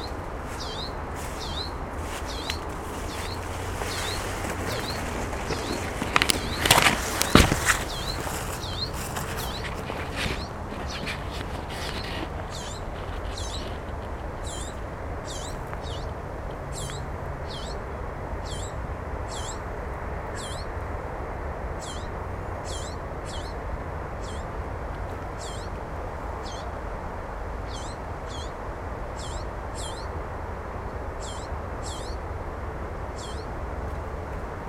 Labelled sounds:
Common Rosefinch (Carpodacus erythrinus)
- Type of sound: begging call